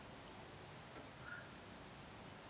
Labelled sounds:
Black-crowned Night Heron (Nycticorax nycticorax)
- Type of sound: Nocturnal flight call, flight call
- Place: Châlons-en-Champagne, Marne, Grand Est, France
- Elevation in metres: 90
- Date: 2019-04-02 23:30